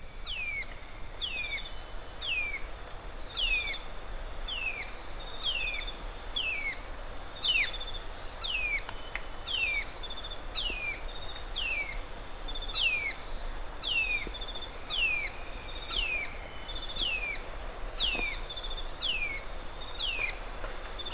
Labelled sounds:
Stripe-breasted Spinetail (Synallaxis cinnamomea)
- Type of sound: call
- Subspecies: bolivari
- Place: Palmichal area, Carabobo, Venezuela
- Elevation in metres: 600
- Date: 1995-06-04 10:30
- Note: ID certainty 100%. (Archiv. tape 18 side B track 26 seq. A)